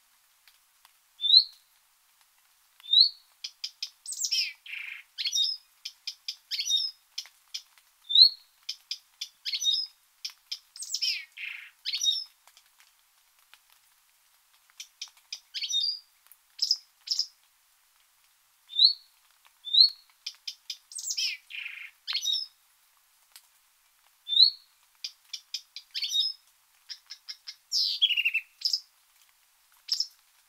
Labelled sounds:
Blyth's Reed Warbler (Acrocephalus dumetorum)